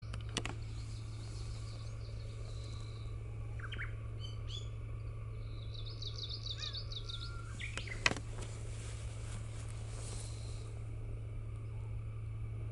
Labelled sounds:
Kamchatka Leaf Warbler (Phylloscopus examinandus)
- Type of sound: song
- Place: Hegurajima, Wajima, Ishikawa, Japan
- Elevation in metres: 0
- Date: 2018-05-23 05:18